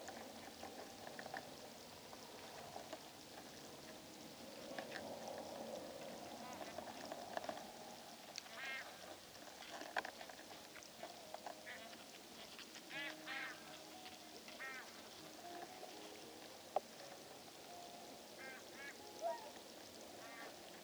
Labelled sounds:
Bar-headed Goose (Anser indicus)
- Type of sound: nocturnal flight call